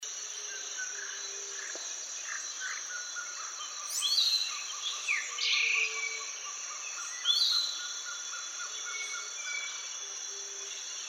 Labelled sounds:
Gartered Trogon (Trogon caligatus)
- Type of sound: song
- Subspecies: sallaei
- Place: Paval, Chiapas, Mexico
- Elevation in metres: 500
- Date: 2015-03-29 08:30
- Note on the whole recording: some rather excited song at times, but soft, distant with loud foreground species